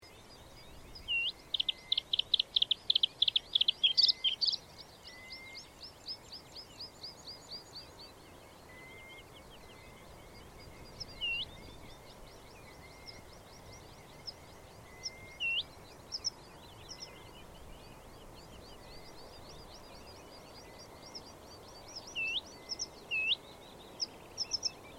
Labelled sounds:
Bluethroat (Luscinia svecica)
- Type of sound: song
- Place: Flatruet, Härjedalen, Jämtlands län, Sweden
- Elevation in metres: 950
- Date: 2018-06-16 05:41
- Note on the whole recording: SNR ≤53dB(ISO/ITU). Obs på Artportalen